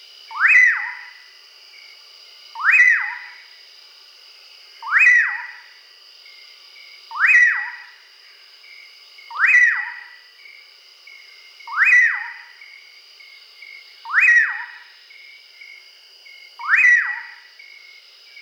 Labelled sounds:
Pauraque (Nyctidromus albicollis)
- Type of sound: song